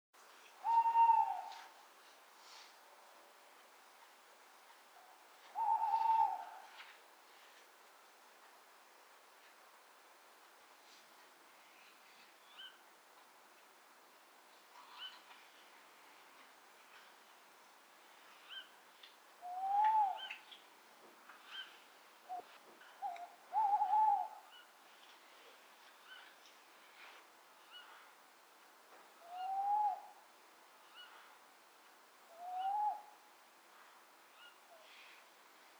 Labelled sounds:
Tawny Owl (Strix aluco)
- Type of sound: call, song
- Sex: female, male
- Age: adult
- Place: Hotel Seeblick, Emmetten, Nidwalden, Nidwalde, Switzerland
- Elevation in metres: 850
- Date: 2015-04-24 03:13
- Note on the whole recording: two Tawny Owls, male and female, coming along very near the Hotel. I took the recording from the balcony